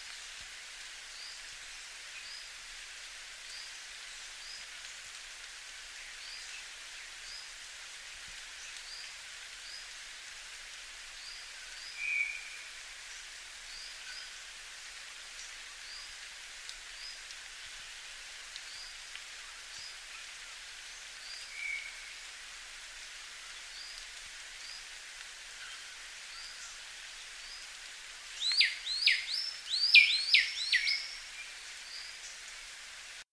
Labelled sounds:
Cinnamon-vented Piha (Lipaugus lanioides)
- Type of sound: song